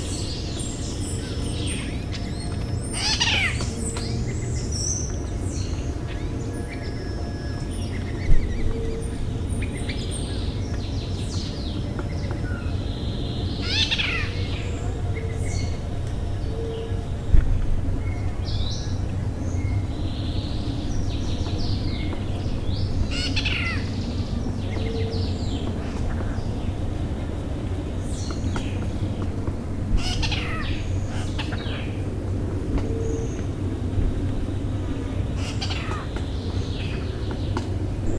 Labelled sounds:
Squirrel Cuckoo (Piaya cayana)
- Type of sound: song